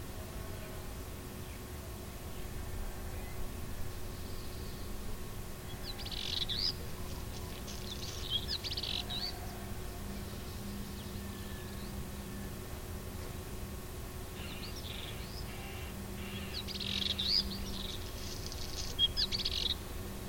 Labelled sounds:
Black Redstart (Phoenicurus ochruros)
- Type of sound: song